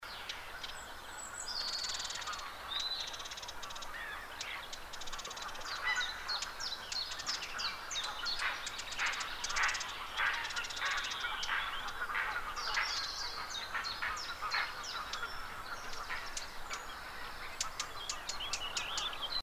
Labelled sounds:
Lesser Whitethroat (Curruca curruca)
- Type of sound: alarm call
- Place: Fishers Green, Lea Valley Park, United Kingdom
- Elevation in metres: 20
- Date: 2016-05-08 07:30